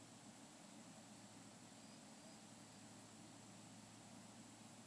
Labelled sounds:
Common Sandpiper (Actitis hypoleucos)
- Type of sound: nocturnal flight call
- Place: Thimbirigasyaya (near Colombo), Colombo, Western Province, Sri Lanka
- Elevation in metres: 10
- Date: 2020-04-17 23:00
- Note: I think that's what it is